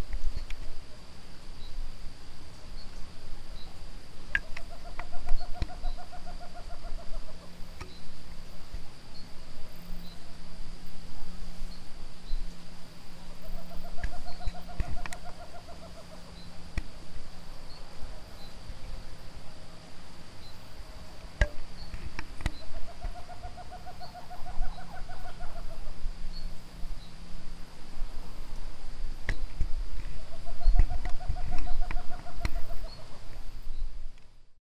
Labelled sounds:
Koepcke's Screech Owl (Megascops koepckeae)
- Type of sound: song